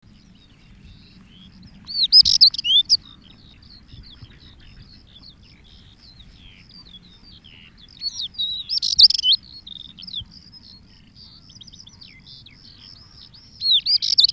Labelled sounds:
Spectacled Warbler (Curruca conspicillata)
- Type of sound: song
- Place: Arles, Bouches-du-Rhone, Provence-Alpes-Côte d'Azur, France
- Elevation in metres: 0
- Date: 1995-05-03